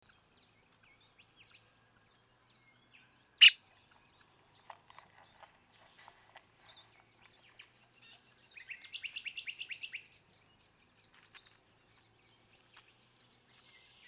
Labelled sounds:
New Caledonian Thicketbird (Cincloramphus mariae)
- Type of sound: call
- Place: Pote - Bouirou Road, France
- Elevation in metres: 240
- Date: 2015-12-19 07:50
- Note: natural vocalization; a single call from a bird moving low through dense roadside scrub